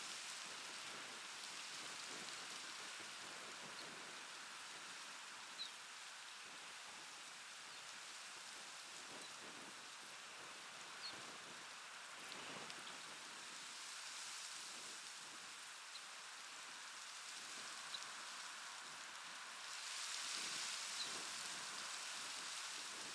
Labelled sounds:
Ortolan Bunting (Emberiza hortulana)
- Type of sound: nocturnal flight call